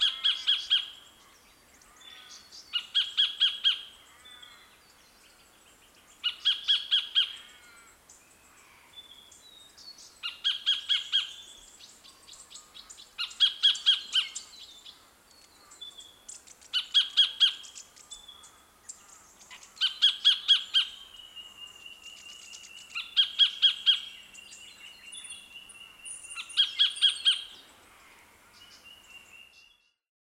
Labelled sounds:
Sacred Kingfisher (Todiramphus sanctus)
- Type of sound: song